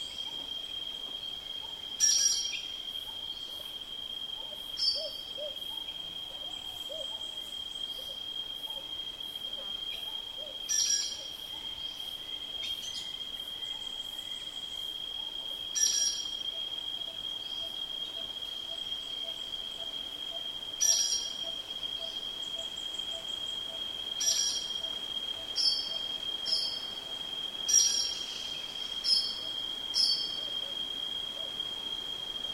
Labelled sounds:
Coleto (Sarcops calvus)